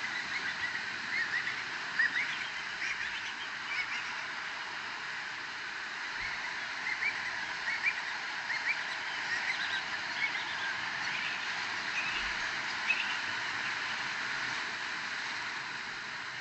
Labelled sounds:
Barolo Shearwater (Puffinus baroli)